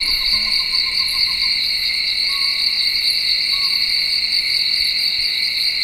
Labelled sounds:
Northern Pygmy Owl (Glaucidium californicum)
- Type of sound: call
- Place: Big Santa Anita Canyon, San Gabriel Mountains, Los Angeles County, California, United States
- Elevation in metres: 600
- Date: 2018-10-12 18:39